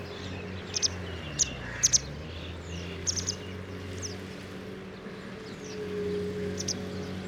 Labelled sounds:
White Wagtail (Motacilla alba)
- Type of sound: flight call
- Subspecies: alba
- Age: adult
- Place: Sabya, Jazan Province, Saudi Arabia
- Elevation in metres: 0
- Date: 2024-02-29 10:00